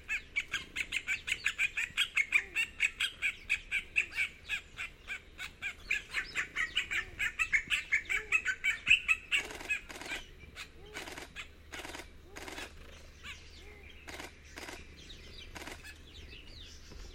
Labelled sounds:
Grand Comoro Bulbul (Hypsipetes parvirostris)
- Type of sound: call